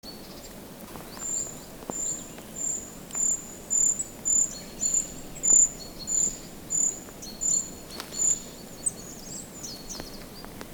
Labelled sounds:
Eurasian Treecreeper (Certhia familiaris)
- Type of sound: call, song
- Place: Urzhumka, Zvenigovsky District, Mari El Republic, Russian Federation
- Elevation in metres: 60
- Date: 2014-03-30 09:00